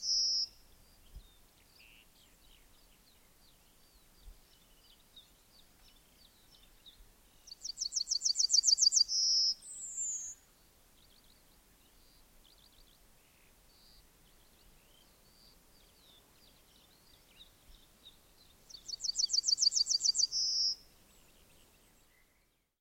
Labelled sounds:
Yellowhammer (Emberiza citrinella)
- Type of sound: song